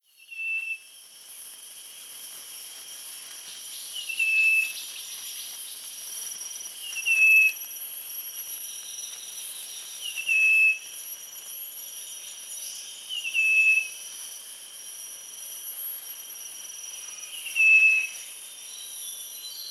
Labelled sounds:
Striped Wren-Babbler (Kenopia striata)
- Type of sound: song
- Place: Taman Negara National Park, Malaysia
- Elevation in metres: 110
- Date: 1988-03-11 09:30